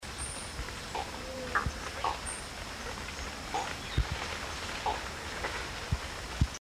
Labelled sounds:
Greater Ani (Crotophaga major)
- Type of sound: call
- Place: Finca La Pradera, Parroquia Remolinos, Municipio Puerto Lopez, Meta, Colombia
- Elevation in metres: 400
- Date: 2000-04-21